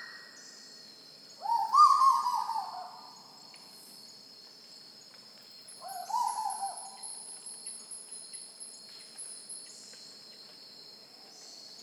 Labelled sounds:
Black-billed Koel (Eudynamys melanorhynchus)
- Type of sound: call